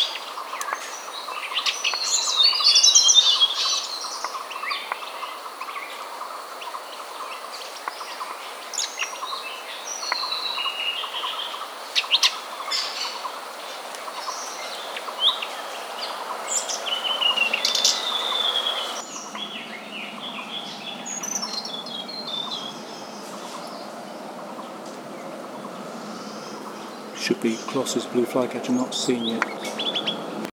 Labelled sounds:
Hainan Blue Flycatcher (Cyornis hainanus)
- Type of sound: song